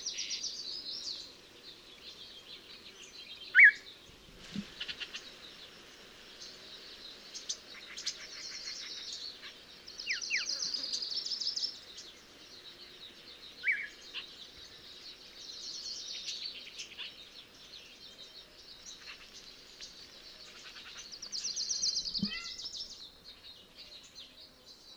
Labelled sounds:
Yellow-breasted Chat (Icteria virens)